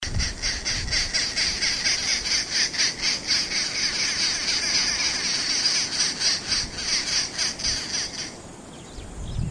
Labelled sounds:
Arrow-marked Babbler (Turdoides jardineii)
- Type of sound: call
- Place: Hwange, Matabeleland North, Zimbabwe
- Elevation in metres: 950
- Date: 2014-11-16 16:30